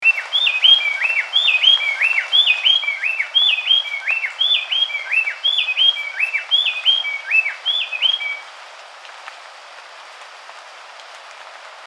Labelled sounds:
Stripe-breasted Wren (Cantorchilus thoracicus)
- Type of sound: call
- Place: Parc national Volcan Arenal, La Fortuna, San Carlos, Provincia de Alajuela, Costa Rica
- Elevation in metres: 600
- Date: 2016-11-28 09:29